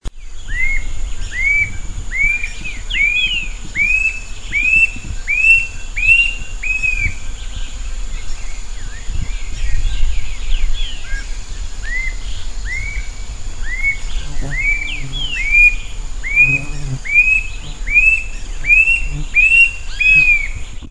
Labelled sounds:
Grey-hooded Attila (Attila rufus)
- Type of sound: song
- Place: Intervales State Park, Guapiara, São Paulo State, Brazil
- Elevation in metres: 800